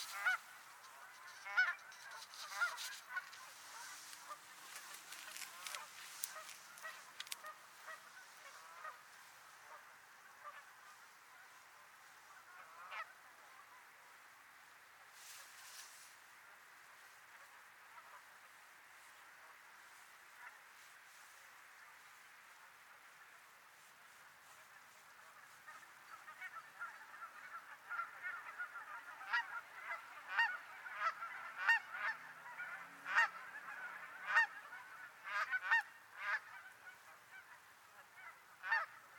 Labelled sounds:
Cackling Goose (Branta hutchinsii)
- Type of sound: call, flight call
- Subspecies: hutchinsii
- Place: Loveland, Larimer County, Colorado, United States
- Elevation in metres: 1500
- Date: 2016-03-13 12:30
- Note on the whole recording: Suburban park (North Lake Park). Sounds from multiple birds in a restless flock of about 100 wintering Cackling Geese, with several groups taking flight during the clip. Recording high-pass filtered for clarity and some interference spliced out